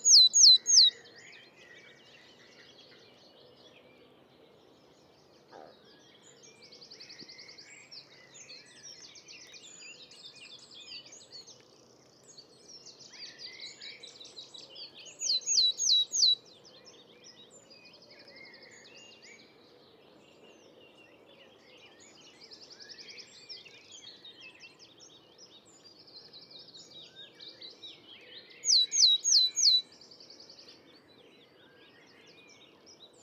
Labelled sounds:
Willow Tit (Poecile montanus)
- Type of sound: song